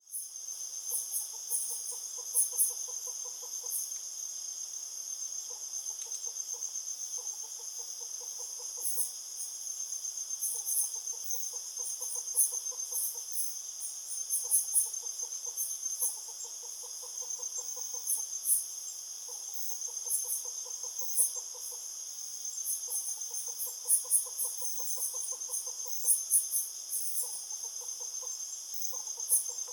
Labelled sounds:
Andaman Scops Owl (Otus balli)
- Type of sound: song
- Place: Kalatang, South Andaman County, Andaman and Nicobar Islands, India
- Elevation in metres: 90
- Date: 2022-12-12 18:30